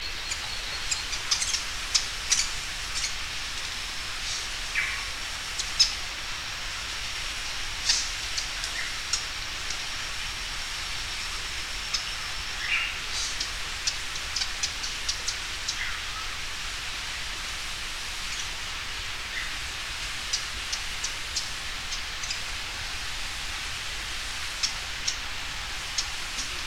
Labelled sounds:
Oustalet's Tyrannulet (Phylloscartes oustaleti)